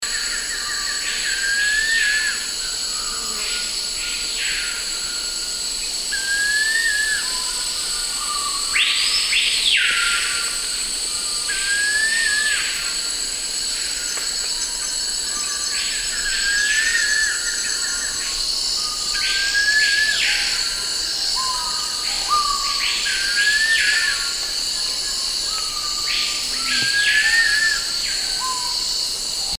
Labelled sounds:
Rufous-tailed Flatbill (Ramphotrigon ruficauda)
- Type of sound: song
- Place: Bella Flor, Nicolas Suarez, Pando Department, Bolivia
- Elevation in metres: 220
- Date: 2019-08-29 17:20